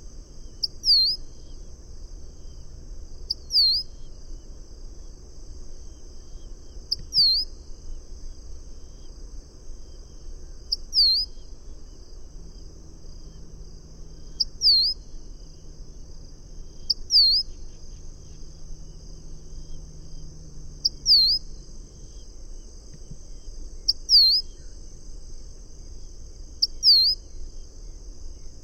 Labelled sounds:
Spot-tailed Nightjar (Hydropsalis maculicaudus)
- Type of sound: song